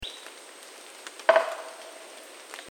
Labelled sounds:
Red-necked Woodpecker (Campephilus rubricollis)
- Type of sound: display knock
- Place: Rio Caura south of Maripa, Bolivar, Venezuela
- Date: 2007-01-05 14:30